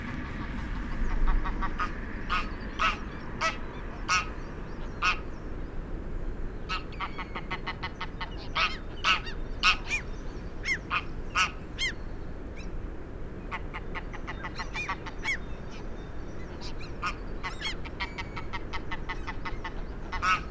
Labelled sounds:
Greylag Goose (Anser anser)
- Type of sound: call
- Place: Dervaig, Argyll and Bute, United Kingdom
- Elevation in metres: 0
- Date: 2013-04-15 06:14
- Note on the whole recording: Greylag goose calls ... not filtered ... parabolic ... very windy